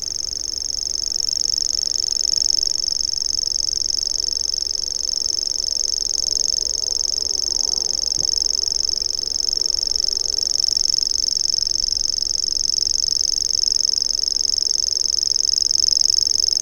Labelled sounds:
Common Grasshopper Warbler (Locustella naevia)
- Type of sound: song